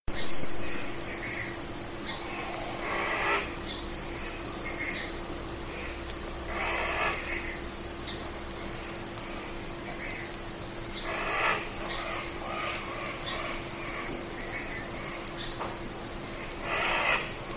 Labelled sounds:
Masked Shining Parrot (Prosopeia personata)
- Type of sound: call
- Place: Colo i Suva Forest Park, Fiji
- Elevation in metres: 80
- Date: 2015-09-14 08:00
- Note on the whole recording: First part in mono due to tape fault